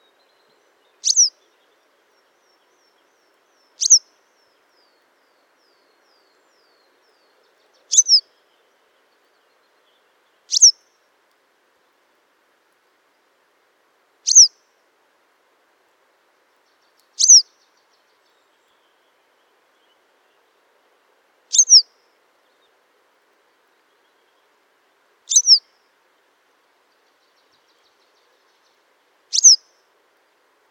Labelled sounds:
Western Yellow Wagtail (Motacilla flava)